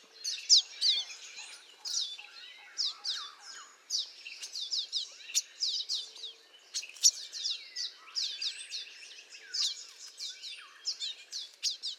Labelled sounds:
Black-headed Siskin (Spinus notatus)
- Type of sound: call